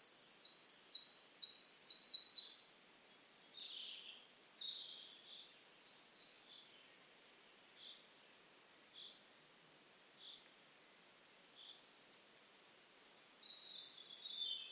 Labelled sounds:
Red-breasted Flycatcher (Ficedula parva)
- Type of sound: song